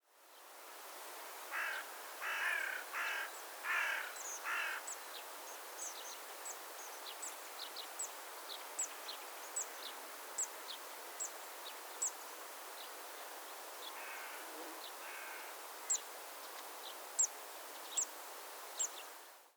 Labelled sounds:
Zitting Cisticola (Cisticola juncidis)
- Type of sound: song
- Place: Gemeinde Koblach (near Koblach), Feldkirch District, Vorarlberg, Austria
- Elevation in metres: 420
- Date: 2022-09-01 10:00